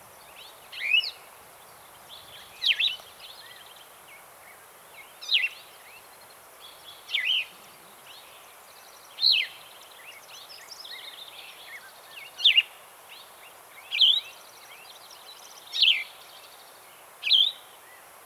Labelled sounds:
Plumbeous Vireo (Vireo plumbeus)
- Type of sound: song